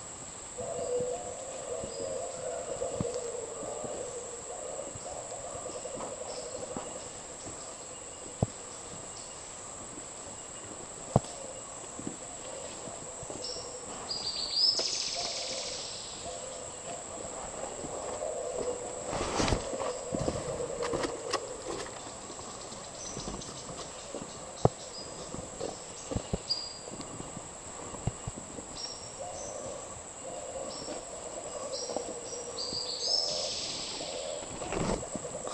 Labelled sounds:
Sao Tome Weaver (Ploceus sanctithomae)
- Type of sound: call